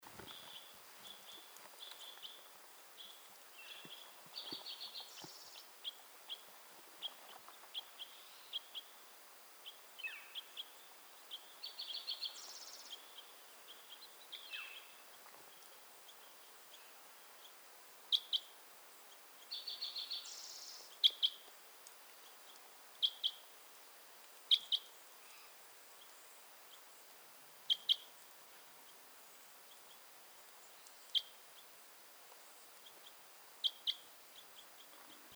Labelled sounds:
Red Crossbill (Loxia curvirostra)
- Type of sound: flight call
- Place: Crest Trail, Chiricahua Mountains, United States
- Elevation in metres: 2700
- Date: 2014-07-30 09:32
- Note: First 18 or so seconds are a bird in long distance flight coming by where the same group of roughly four birds as in the two prior cuts are perched; after that point, it is a different bird, perched inside the trees, that is calling; 3rd of 4 recordings in this area; first bird has a note like the variant recorded in XC399192 and the second bird seems typical of Type 6